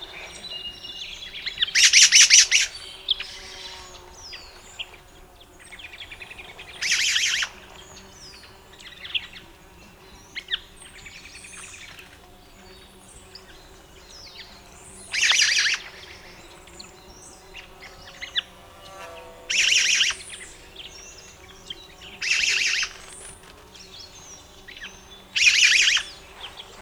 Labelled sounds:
Black-throated Jay (Cyanolyca pumilo)
- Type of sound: call